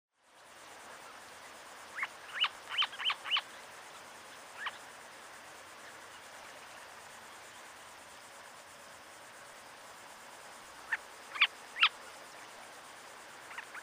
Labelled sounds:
Semipalmated Plover (Charadrius semipalmatus)
- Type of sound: call
- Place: Biolab Road, Canaveral National Seashore, Brevard County, Florida, United States
- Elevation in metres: 0
- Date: 2014-06-09 13:35
- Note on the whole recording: dozen on lagoon shore